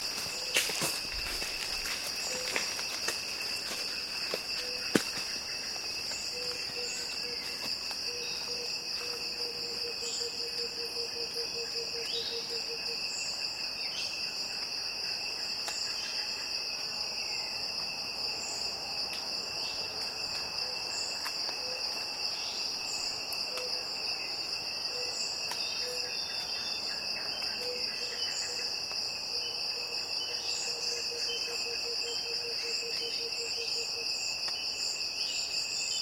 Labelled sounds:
Tambourine Dove (Turtur tympanistria)
- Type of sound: song
- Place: Kakum NP (walkway), Ghana
- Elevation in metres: 220
- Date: 2017-11-24 06:08